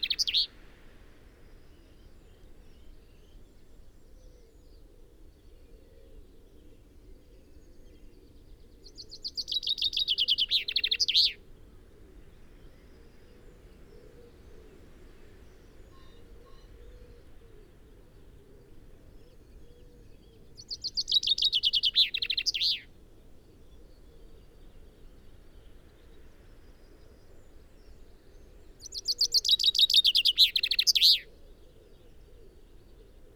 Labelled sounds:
Common Chaffinch (Fringilla coelebs)
- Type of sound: song